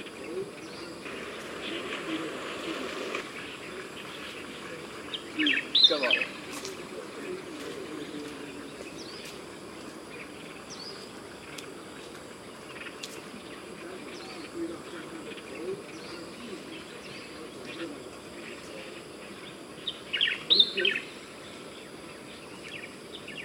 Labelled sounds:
Light-vented Bulbul (Pycnonotus sinensis)
- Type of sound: song